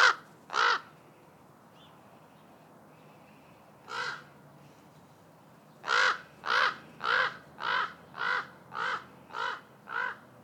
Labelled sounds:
Northern Raven (Corvus corax)